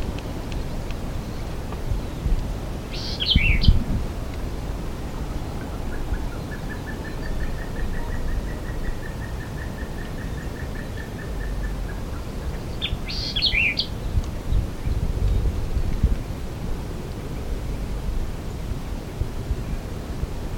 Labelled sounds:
White-eyed Vireo (Vireo griseus)
- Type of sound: song